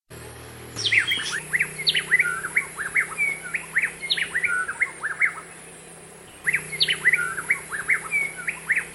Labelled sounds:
Whiskered Wren (Pheugopedius mystacalis)
- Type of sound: song
- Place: Azulita area Merida, Venezuela
- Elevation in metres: 2500
- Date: 2009-04-25 00:00